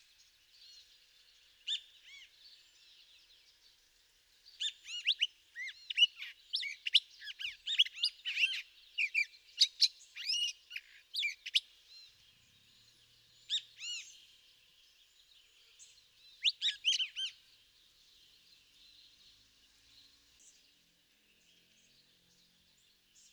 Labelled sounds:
Curve-billed Thrasher (Toxostoma curvirostre)
- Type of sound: song